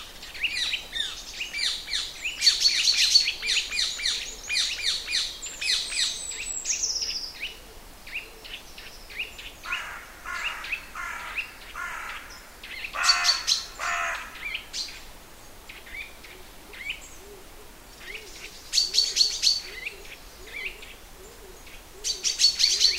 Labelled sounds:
Common Chaffinch (Fringilla coelebs)
- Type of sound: alarm call